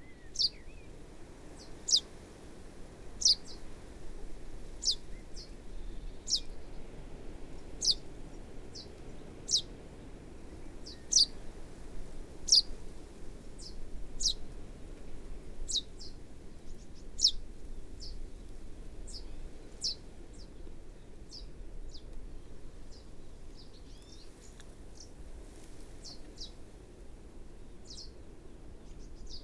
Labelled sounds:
Common Chaffinch (Fringilla coelebs)
- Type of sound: call